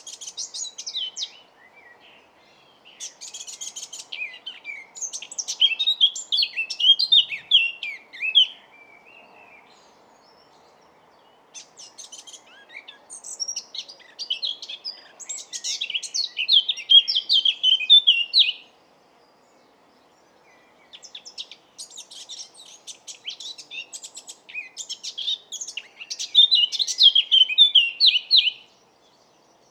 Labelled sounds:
Eurasian Blackcap (Sylvia atricapilla)
- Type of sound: song